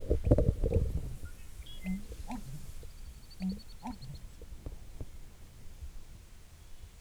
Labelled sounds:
American Bittern (Botaurus lentiginosus)
- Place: Ridgefield, Clark County, Washington, United States
- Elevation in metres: 0
- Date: 2021-05-14 11:00